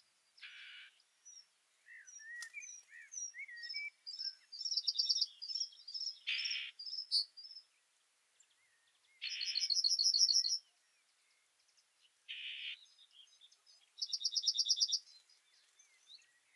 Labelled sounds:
Yellowhammer (Emberiza citrinella)
- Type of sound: song